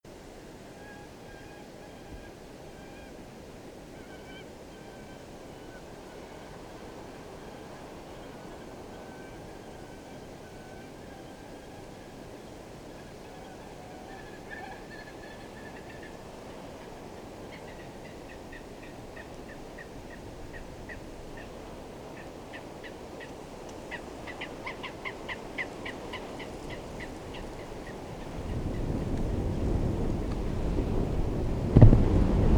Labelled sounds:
Gyrfalcon (Falco rusticolus)
- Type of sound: song
- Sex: female, male
- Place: Unspecified, Sweden
- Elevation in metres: 700
- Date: 1900-01-01 08:26
- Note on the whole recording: One individual seen flying and resting, the other just heard. Presumably a male and a female